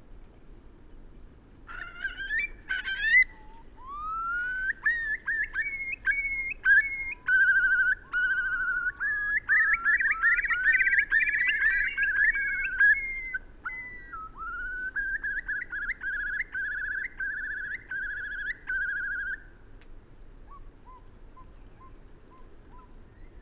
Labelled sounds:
Eurasian Curlew (Numenius arquata)